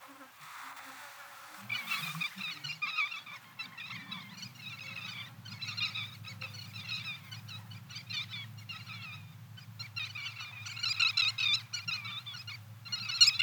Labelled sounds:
Banded Lapwing (Vanellus tricolor)
- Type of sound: flight call
- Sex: female, male
- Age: adult, juvenile
- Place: Port Wakefield, Wakefield Regional Council, South Australia, Australia
- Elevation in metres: 0
- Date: 2023-01-14 09:00
- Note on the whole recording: Four separate roosting flocks spread were out over the mud-flats during a high tide,with several more birds heard calling in the adjacent sampfire scrub to the east but were not seen so a count of their numbers was not possible. Total target birds counted by sight was 147. The ambient temperature at the time of recording was between 42.0 - 44.1 deg C. The flight calls recorded, starting at around 0:28 when small groups within the flock took to the wing and flew low overhead and the resettled a short distance away on further mudflats. Post Edit: High Pass filter 250hrz to 12db Wind De-noise filter applied to attenuate fierce wind disturbance. Normalization -3db applied